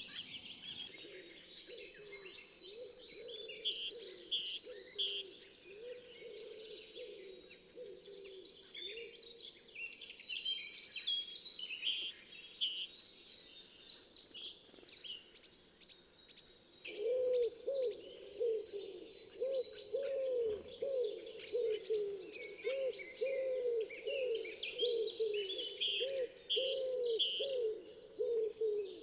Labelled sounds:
Common Wood Pigeon (Columba palumbus)
- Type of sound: song